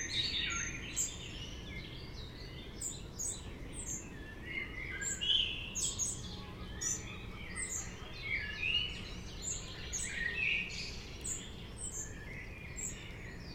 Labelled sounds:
Spotted Flycatcher (Muscicapa striata)